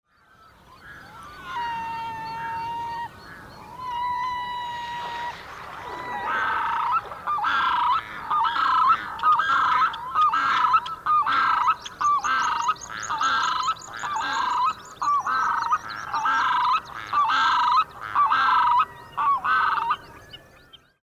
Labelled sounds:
Red-throated Loon (Gavia stellata)
- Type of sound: call, song, territorial call and song
- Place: Floi in south Iceland. 63° 54, 110'N, 21° 11, 492'W, Iceland
- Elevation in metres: 10
- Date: 2011-06-23 03:30